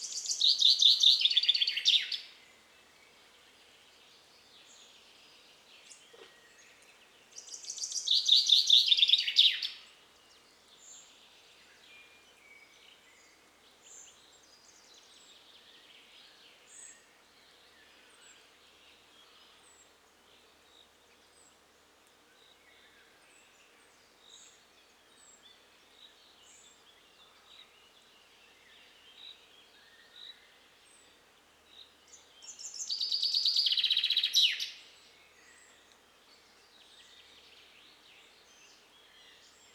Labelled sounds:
Common Chaffinch (Fringilla coelebs)
- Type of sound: song